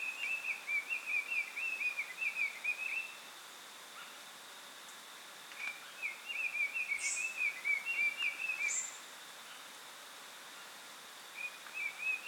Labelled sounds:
Blue-fronted Blue Flycatcher (Cyornis hoevelli)
- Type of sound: song